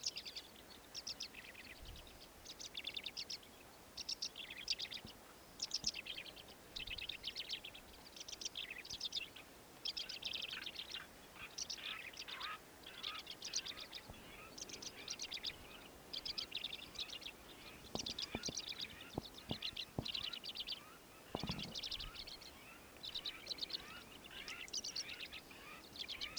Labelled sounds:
Melodious Lark (Mirafra cheniana)
- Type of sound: call